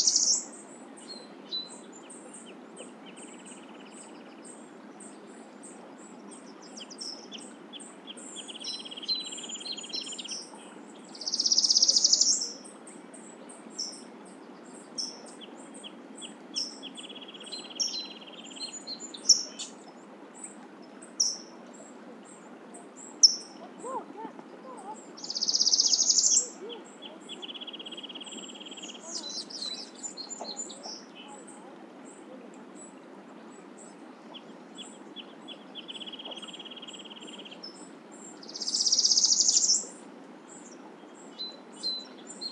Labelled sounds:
Northern Parula (Setophaga americana)
- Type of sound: song